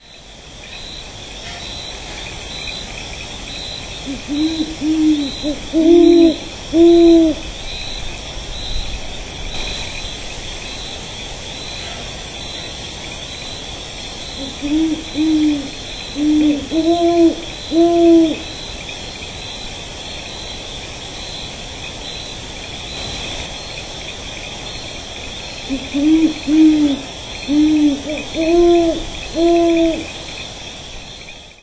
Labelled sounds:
Great Horned Owl (Bubo virginianus)
- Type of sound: song
- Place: Puntas de Valentín, Departamento de Salto, Uruguay
- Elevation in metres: 120
- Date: 2019-02-05 23:30